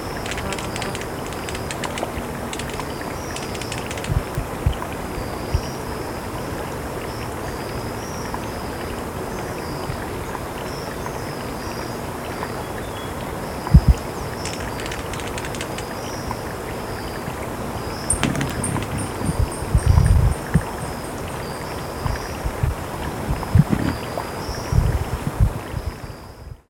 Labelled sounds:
Gorgeted Sunangel (Heliangelus strophianus)